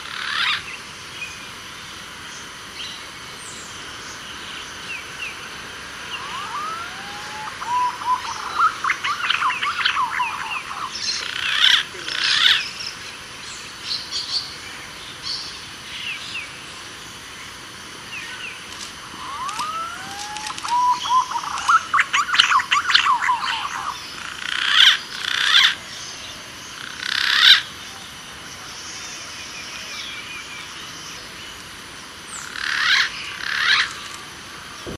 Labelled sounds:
Pink-necked Green Pigeon (Treron vernans)
- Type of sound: call, song
- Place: Singapore Botanic Gardens, Singapore
- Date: 2009-07-07